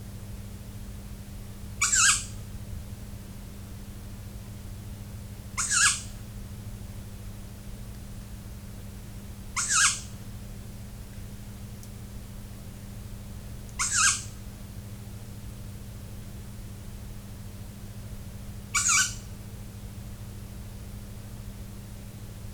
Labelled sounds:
Tawny Owl (Strix aluco)
- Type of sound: begging call